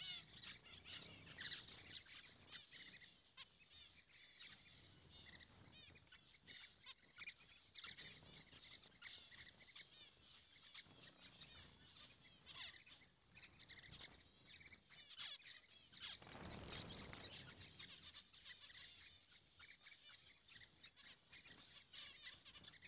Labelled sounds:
Painted Finch (Emblema pictum)